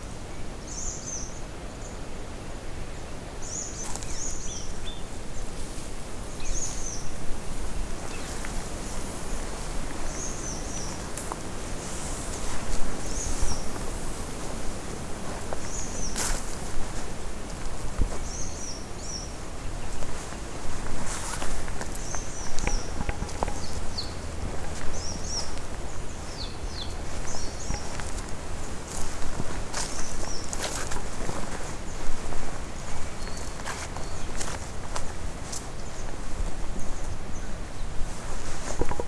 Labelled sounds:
Amani Sunbird (Hedydipna pallidigaster)
- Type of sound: call